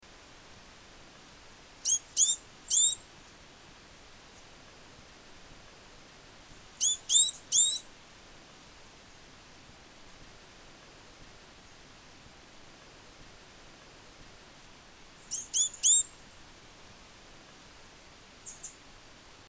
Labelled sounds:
Glistening-green Tanager (Chlorochrysa phoenicotis)
- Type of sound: call?
- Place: RNA Las Tangaras, Choco, Colombia
- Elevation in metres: 1800
- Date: 2011-06-26 07:10
- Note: natural vocalization; calls from a male bird that was part of a group of 3-4, which were part of a larger flock